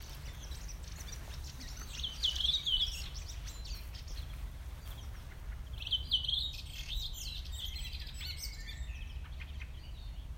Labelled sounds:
Redwing (Turdus iliacus)
- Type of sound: song
- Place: Oslo, Oslo kommune, Oslo, Norway
- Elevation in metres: 140
- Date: 2024-04-27 18:00